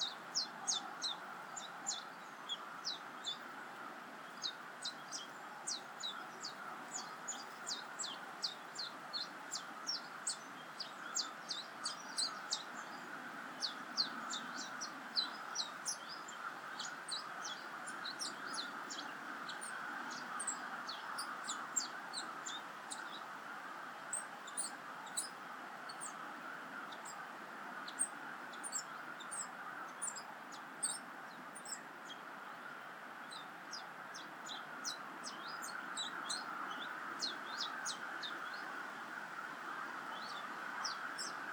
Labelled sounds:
Common Chiffchaff (Phylloscopus collybita)